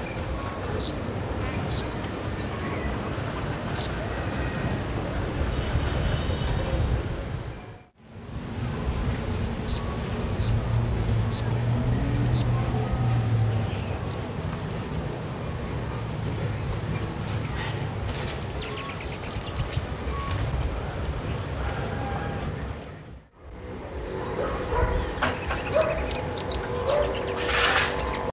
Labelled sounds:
Tumbes Hummingbird (Thaumasius baeri)
- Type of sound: call